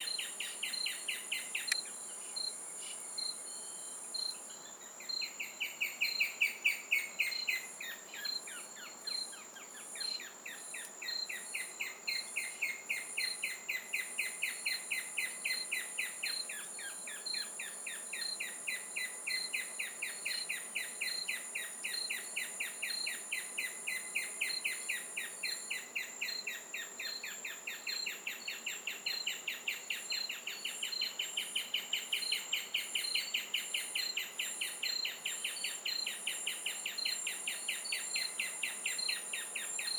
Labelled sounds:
Cocoa Woodcreeper (Xiphorhynchus susurrans)
- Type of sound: song
- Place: Rio Claro, Antioquia, Colombia
- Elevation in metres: 400
- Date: 2022-03-26 08:00